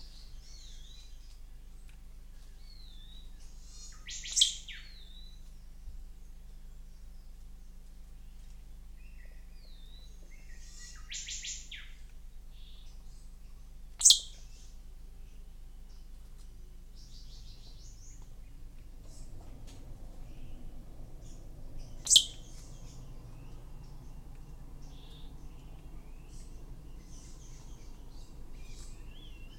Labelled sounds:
Lesser Melampitta (Melampitta lugubris)
- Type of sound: call